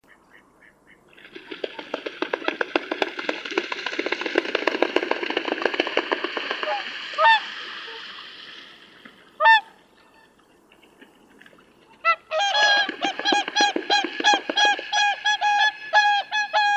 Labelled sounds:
Whooper Swan (Cygnus cygnus)
- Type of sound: alarm call
- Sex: male
- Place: Gmina Zatory (near Burlaki), pułtuski, mazowieckie, Poland
- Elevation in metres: 70
- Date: 2015-02-28 16:00
- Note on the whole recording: Conflict among two males with sound of flipers and wings beats